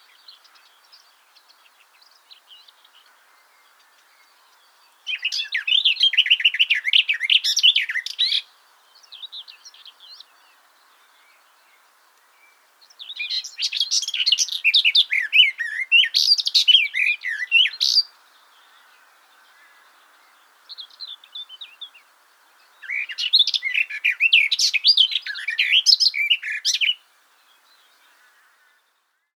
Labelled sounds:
Garden Warbler (Sylvia borin)
- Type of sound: song